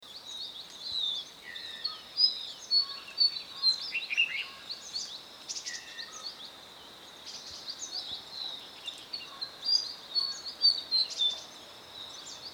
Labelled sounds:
White-throated Fantail (Rhipidura albicollis)
- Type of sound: call
- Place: Renuka Ji, Sirmaur, Himachal Pradesh, India
- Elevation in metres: 700
- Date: 2016-10-24 11:30
- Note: Two notes: One at 0:01 and Second at 0:09